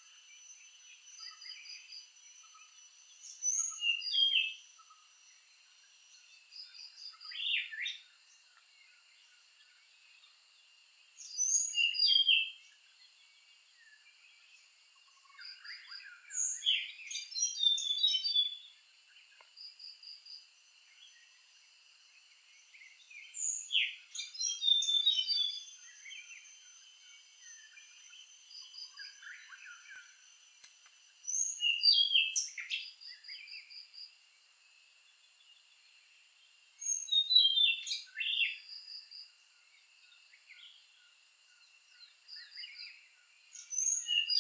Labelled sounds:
Hainan Blue Flycatcher (Cyornis hainanus)
- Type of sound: song